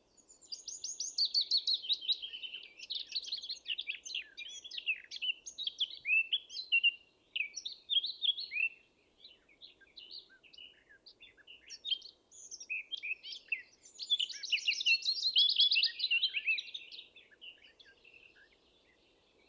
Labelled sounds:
Eurasian Blackcap (Sylvia atricapilla)
- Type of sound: song